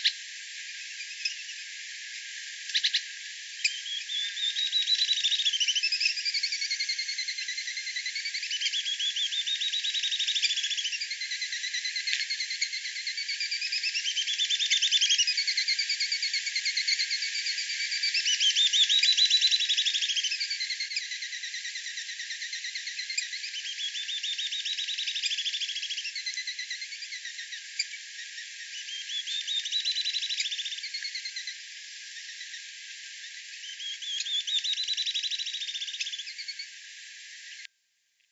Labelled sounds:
Itatiaia Spinetail (Asthenes moreirae)
- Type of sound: song